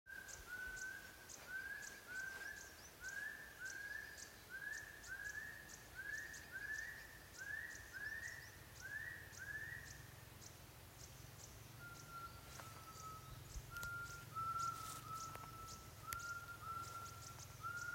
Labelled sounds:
Rufous-throated Partridge (Arborophila rufogularis)
- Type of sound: duet
- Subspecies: tickelli
- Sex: female, male
- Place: Ban Luang, Chom Thong District, Chiang Mai, Thailand
- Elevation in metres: 2500
- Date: 2023-11-20 06:32
- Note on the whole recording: Recording not modified. Birds calling from a densely vegetated gully beside the road about 500m under the top of Doi Inthanon